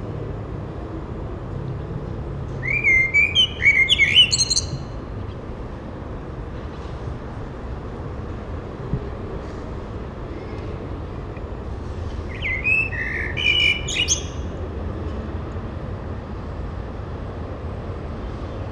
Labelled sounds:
Common Blackbird (Turdus merula)
- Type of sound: song